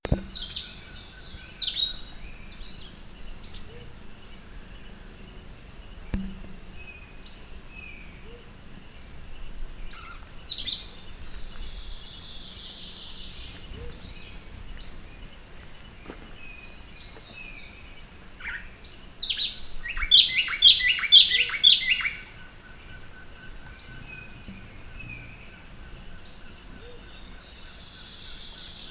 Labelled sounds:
Bay Wren (Cantorchilus nigricapillus)
- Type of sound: call, song
- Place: Torti, San Francisco Nature Reserve, Panama
- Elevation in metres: 320
- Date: 2017-02-10 06:38